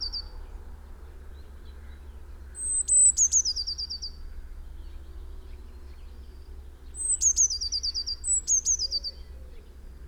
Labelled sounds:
Eurasian Blue Tit (Cyanistes caeruleus)
- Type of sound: call
- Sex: male
- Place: Ryedale District (near West Lutton), North Yorkshire, England, United Kingdom
- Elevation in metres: 100
- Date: 2012-03-04 08:12
- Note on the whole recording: Blue tit soundscape ... not filtered ... parabolic ... background noise